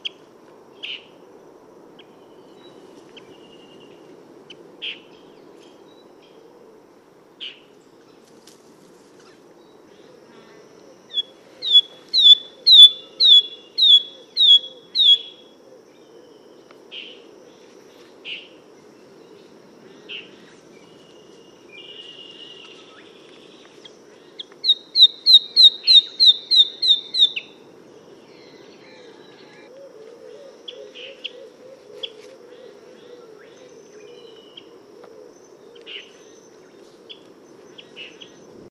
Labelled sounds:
Long-tailed Triller (Lalage leucopyga)